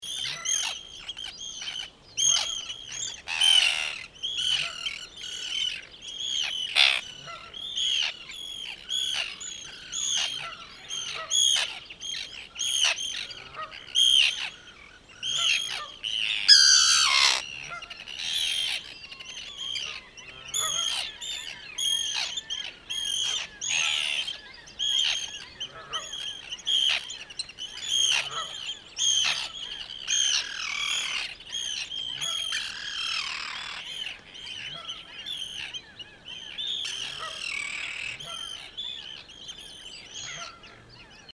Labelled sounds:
Common Tern (Sterna hirundo)
- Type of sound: alarm call, call, flight call
- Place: Bålsön, Hudiksvall County, Gävleborgs län, Sweden
- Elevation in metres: 0
- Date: 2021-05-25 05:24
- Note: Clippy EM272 Stereo + Roland R-07